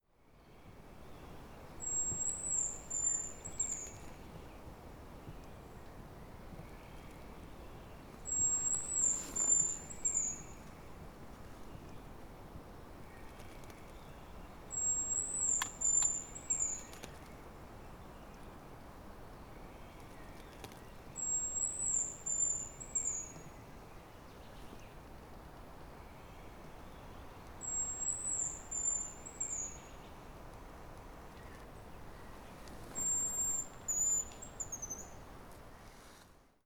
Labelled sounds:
Hazel Grouse (Tetrastes bonasia)
- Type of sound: song
- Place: Vetepere, Järva Parish, Järva maakond, Estonia
- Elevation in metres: 80
- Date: 2019-03-30 08:30